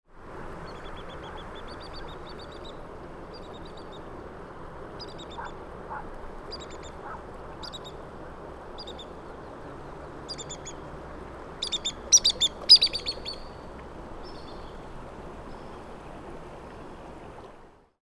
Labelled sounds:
Ibisbill (Ibidorhyncha struthersii)
- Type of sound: alarm call, flight call
- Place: Miyun, Beijing, 北京密云, China
- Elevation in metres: 200
- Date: 2020-12-09 10:00
- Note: with Schoeps Dish system